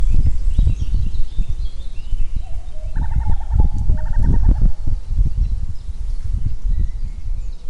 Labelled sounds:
Common Cuckoo (Cuculus canorus)
- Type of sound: call, song
- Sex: male, uncertain
- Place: Bishops Wood, near Chipnall, Shropshire/Staffordshire, England, United Kingdom
- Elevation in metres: 140
- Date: 2022-06-21 09:30
- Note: Unusual song/call variant from a perched cuckoo (sex unknown - male in vicinity)